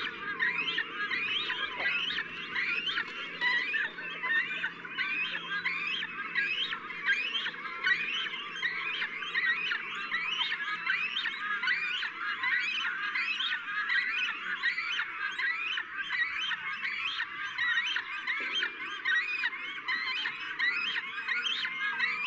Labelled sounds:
Great Cormorant (Phalacrocorax carbo)